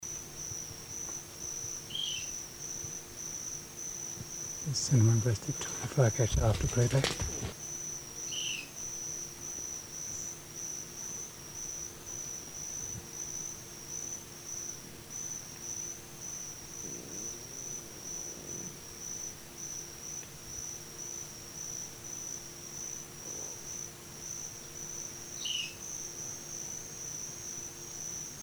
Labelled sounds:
Cinnamon-breasted Tody-Tyrant (Hemitriccus cinnamomeipectus)
- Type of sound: song
- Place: Zamora-Chinchipe: Filo de Chumbiriatza, tepui 4.5 km SW Las Orchideas, above "Cabañas Yankuam", Nangaritza Valley, Ecuador
- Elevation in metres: 1675
- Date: 2010-08-07 13:30